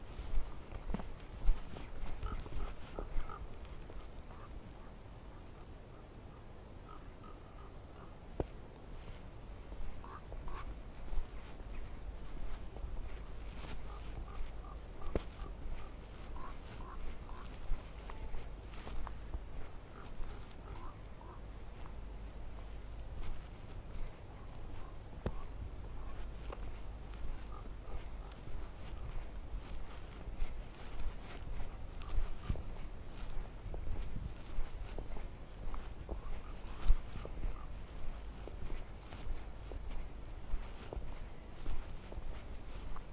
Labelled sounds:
Northern Raven (Corvus corax)
- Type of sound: call, flight call
- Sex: male
- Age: adult
- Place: Apex Lake (near Burnham-on-Sea), Somerset, England, United Kingdom
- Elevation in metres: 10
- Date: 2021-09-23 07:18